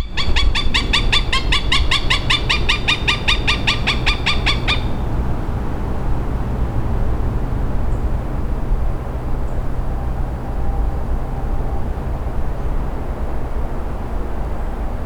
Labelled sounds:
Cooper's Hawk (Accipiter cooperii)